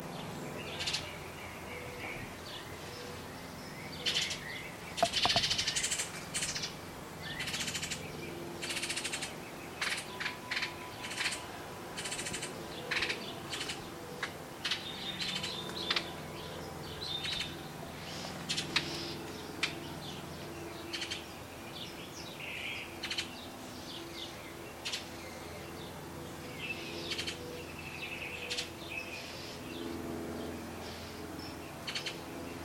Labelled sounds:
Hooded Oriole (Icterus cucullatus)
- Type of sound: begging call
- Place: East Loma Alta Drive, Altadena, Los Angeles County, California, United States
- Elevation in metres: 460
- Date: 2016-07-03 10:29
- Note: Group of young hooded orioles recorded in a suburban neighborhood. One of the adults flew in with food shortly after the recording starts. Equipment: Sony PCM-M10 and a Sennheiser MKE-400. Modifications to the file: cropped